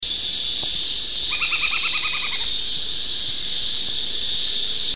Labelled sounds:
Hook-billed Kite (Chondrohierax uncinatus)
- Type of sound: song
- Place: Esmeraldas: Cerro Mutile, San Mateo 90 m, Ecuador
- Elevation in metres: 90
- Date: 2019-04-12 12:55